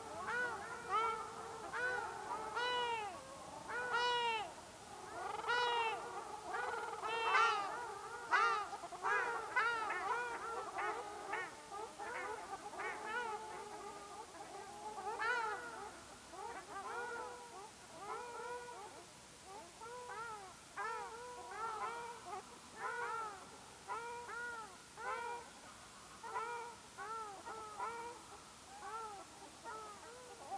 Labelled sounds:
Ruddy Shelduck (Tadorna ferruginea)
- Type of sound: call